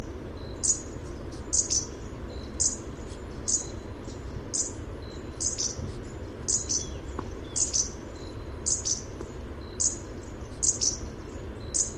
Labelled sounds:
Sparkling Violetear (Colibri coruscans)
- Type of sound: song
- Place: Reserva Rio Blanco, Aguas de Manizales, Manizales, Colombia
- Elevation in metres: 2600
- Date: 2016-11-23 10:00